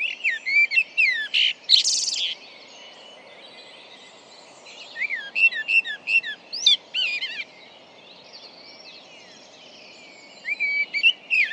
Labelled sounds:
Common Blackbird (Turdus merula)
- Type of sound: song